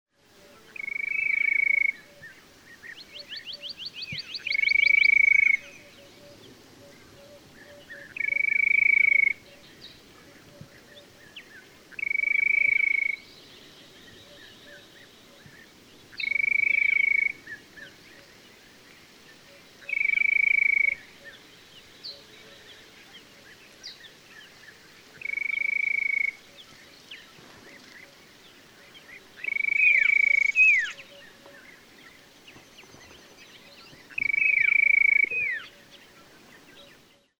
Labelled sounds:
Brubru (Nilaus afer)